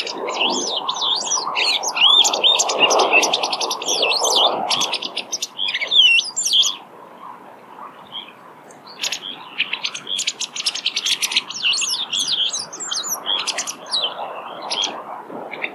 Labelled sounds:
White Wagtail (Motacilla alba)
- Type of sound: song